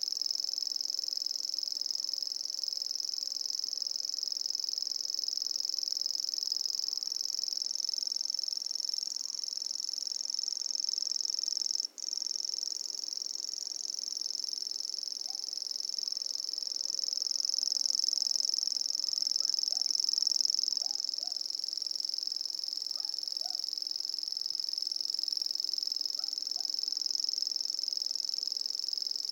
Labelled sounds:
Common Grasshopper Warbler (Locustella naevia)
- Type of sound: song